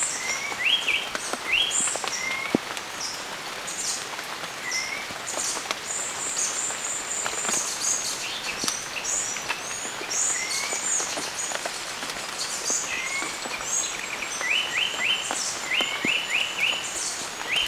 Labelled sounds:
Ochre-breasted Tanager (Chlorothraupis stolzmanni)
- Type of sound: song